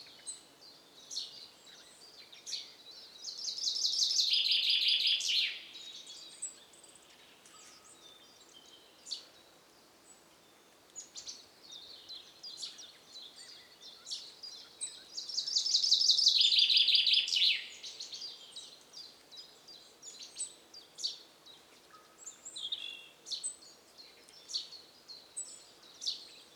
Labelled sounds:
Common Chaffinch (Fringilla coelebs)
- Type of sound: song